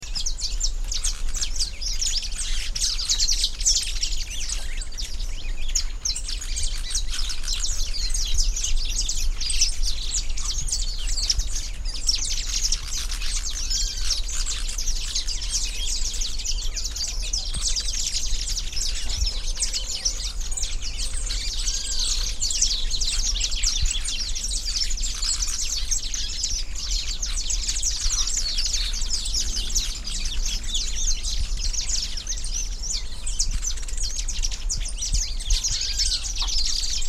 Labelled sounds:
Saffron Finch (Sicalis flaveola)
- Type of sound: song
- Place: Belo Oriente, Belo Oriente, Minas Gerais, Brazil
- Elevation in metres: 260
- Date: 2015-07-27 12:00